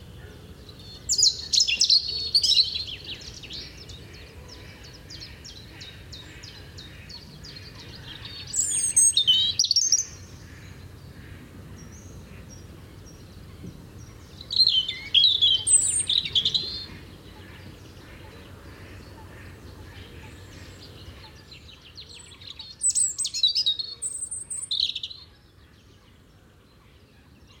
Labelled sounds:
European Robin (Erithacus rubecula)
- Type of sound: song
- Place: Arrondissement du Blanc (near Mézières-en-Brenne), Indre, Centre-Val de Loire, France
- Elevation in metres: 100
- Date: 2021-03-04